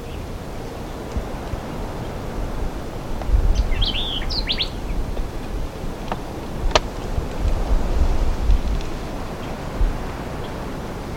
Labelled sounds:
White-eyed Vireo (Vireo griseus)
- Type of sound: song